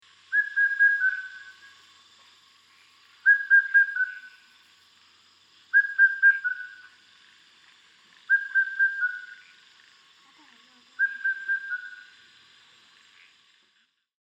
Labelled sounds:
Indian Cuckoo (Cuculus micropterus)
- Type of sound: song
- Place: Tahan hide. Taman Negara, Pahang, Malaysia
- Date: 2014-06-05 18:30